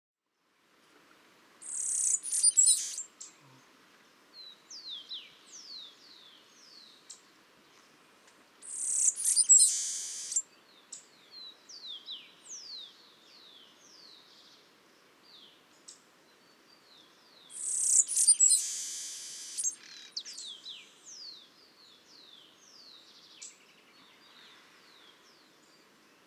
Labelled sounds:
Slaty Finch (Haplospiza rustica)
- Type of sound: song
- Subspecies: uniformis
- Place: Sendero los Quetzales (Cerro Punta side), Panama
- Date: 2015-03-02 12:00